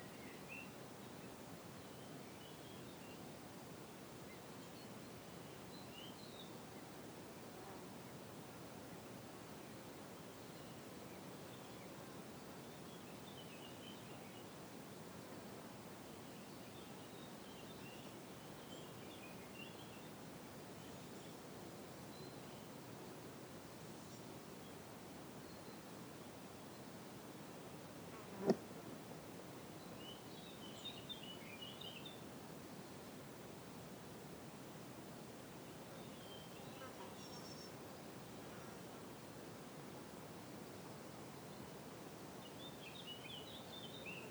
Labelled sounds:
Great Tit (Parus major)
- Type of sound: begging call